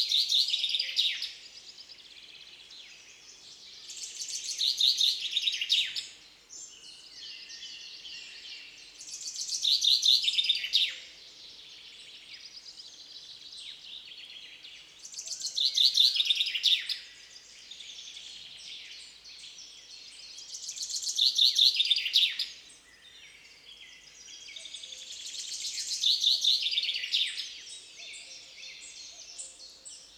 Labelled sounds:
Common Chaffinch (Fringilla coelebs)
- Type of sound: song